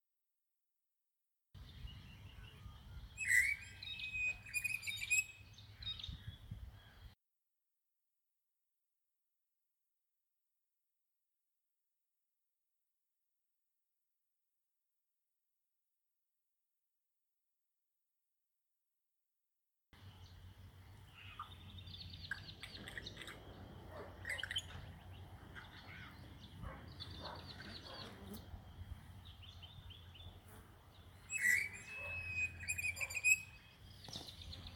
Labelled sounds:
Spiny-cheeked Honeyeater (Acanthagenys rufogularis)
- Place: Wongan Hills, Shire of Wongan-Ballidu, Western Australia, Australia
- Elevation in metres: 280
- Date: 2020-10-08 08:30
- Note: Recording not modified significantly, apart from some removal of background noise. Bird sitting on horizontal metal bar (part of electricity pole) around 3-5m off the ground, recordist standing below. Weather relatively clear, cloud cover <30%